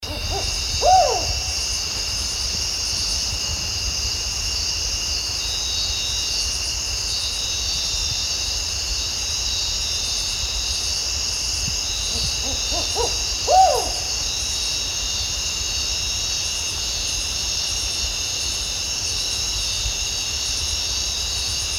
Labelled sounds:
Black-and-white Owl (Strix nigrolineata)
- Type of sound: call, song
- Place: El Oro: Reserva Buenaventura 9 km WNW Piñas, Ecuador
- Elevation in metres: 510
- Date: 2018-04-10 20:10